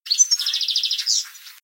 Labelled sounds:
European Goldfinch (Carduelis carduelis)
- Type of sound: call, song
- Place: Wetteraukreis (near Echzell), Darmstadt, Hessen, Germany
- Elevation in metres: 120
- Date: 2015-07-18 08:30